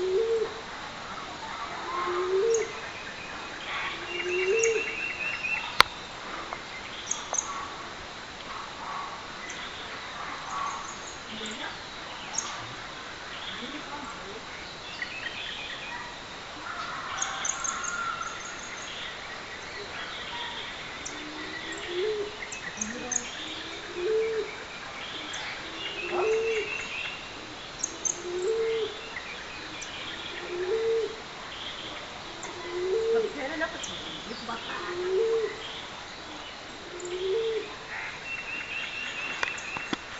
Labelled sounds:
Malagasy Turtle Dove (Nesoenas picturatus)
- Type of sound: song